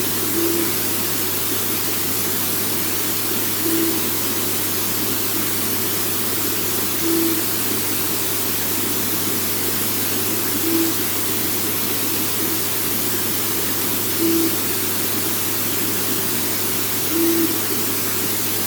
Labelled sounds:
Long-eared Owl (Asio otus)
- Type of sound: song